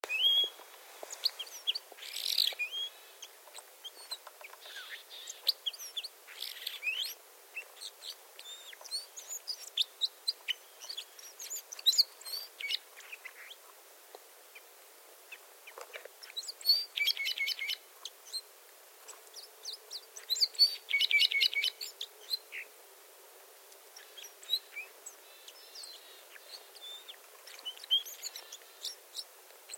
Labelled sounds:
Red Crossbill (Loxia curvirostra)
- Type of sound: call, song
- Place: Grünenbergpass, Bern, Switzerland
- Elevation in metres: 1600
- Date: 2016-12-07 15:00
- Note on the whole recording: same ind. as XC345850, a few calls of an other red crossbill